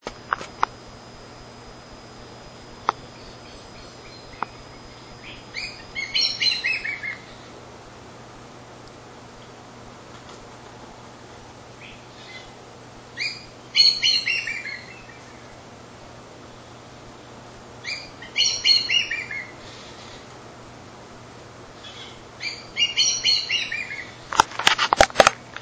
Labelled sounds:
Common Black Hawk (Buteogallus anthracinus)
- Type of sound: song
- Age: adult
- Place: Bahía de Banderas, Nayarit, Mexico
- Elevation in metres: 20
- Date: 2016-04-06 12:00
- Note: Ejemplar adulto sobrevolando un manglar